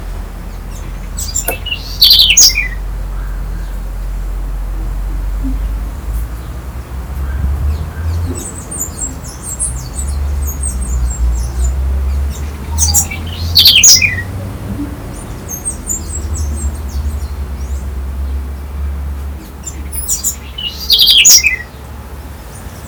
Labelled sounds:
House Wren (Troglodytes aedon)
- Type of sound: call, song
- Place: João Pessoa, João Pessoa, Paraíba, Brazil
- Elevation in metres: 40
- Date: 2019-02-21 17:00
- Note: Individual observed in garden, in urban area